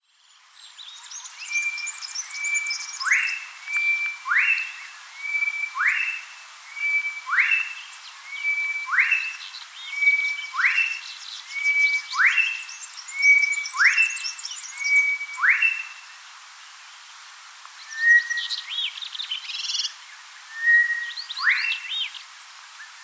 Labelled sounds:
Southern Boubou (Laniarius ferrugineus)
- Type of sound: duet
- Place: Bathurst District, Eastern Cape, South Africa
- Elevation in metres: 70
- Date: 2016-08-24 07:54
- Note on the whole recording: Two birds answering each other, from opposite ends of a patch of mixed bush and scrub. The first bird changed its call halfway through the recording and the second bird eventually stopped answering